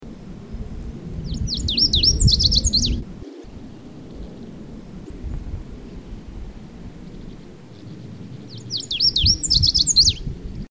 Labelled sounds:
Lazuli Bunting (Passerina amoena)
- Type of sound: song
- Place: Darrington, Skagit County, Washington, United States
- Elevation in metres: 120
- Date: 2019-05-30 15:00